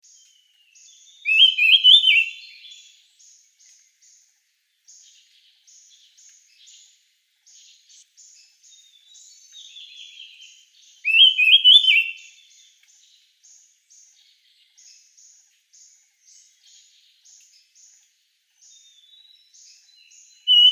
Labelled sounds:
Rufous-throated Fulvetta (Schoeniparus rufogularis)
- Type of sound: song
- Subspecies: stevensi
- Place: Cuc Phuong National Park, Vietnam
- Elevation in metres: 500
- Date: 2010-03-18